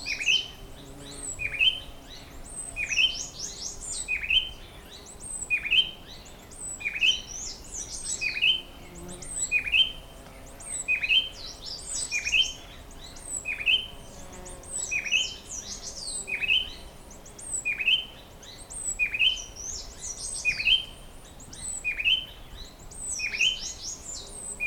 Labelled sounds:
Grey-breasted Wood Wren (Henicorhina leucophrys)